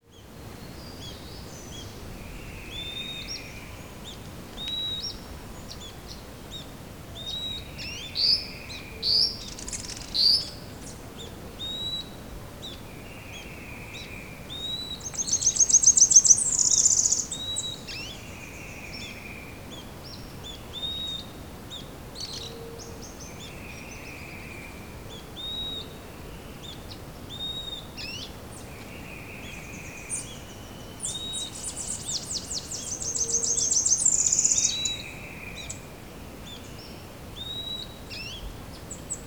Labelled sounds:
Southern Beardless Tyrannulet (Camptostoma obsoletum)
- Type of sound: call
- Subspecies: obsoletum
- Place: Floresta Estadual Edmundo Navarro de Andrade (FEENA), Rio Claro, São Paulo, Brazil
- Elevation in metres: 650
- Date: 2019-08-07 10:09